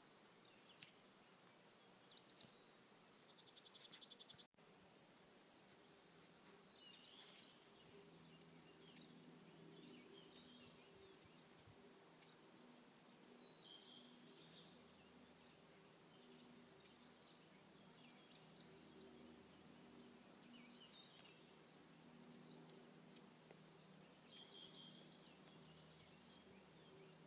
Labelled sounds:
Cirl Bunting (Emberiza cirlus)